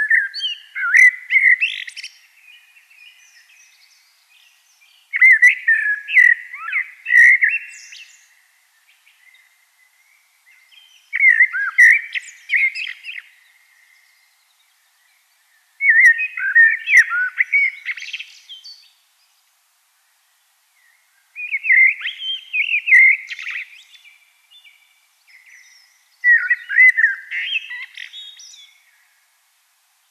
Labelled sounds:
Common Blackbird (Turdus merula)
- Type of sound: song